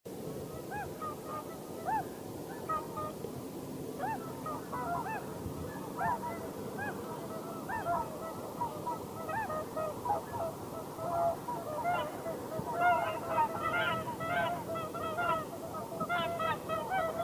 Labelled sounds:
Tundra Swan (Cygnus columbianus)
- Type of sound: call
- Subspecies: bewickii
- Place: Ouse Washes, Cambridgeshire, United Kingdom
- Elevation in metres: 0
- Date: 2010-12-06 12:00